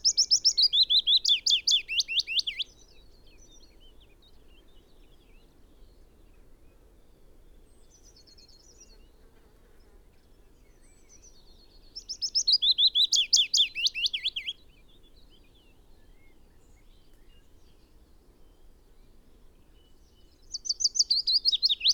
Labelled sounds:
Willow Warbler (Phylloscopus trochilus)